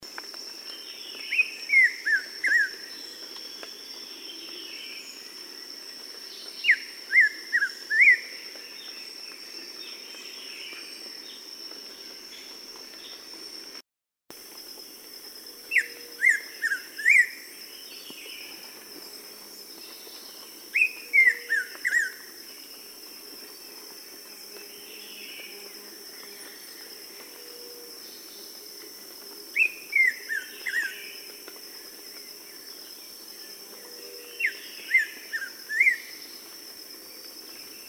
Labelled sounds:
Black-throated Grosbeak (Saltator fuliginosus)
- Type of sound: song
- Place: RPPN Frei Caneca, Jaqueira, Pernambuco, Brazil
- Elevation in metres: 400
- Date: 2004-03-22 05:53
- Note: Montane forest - in canopy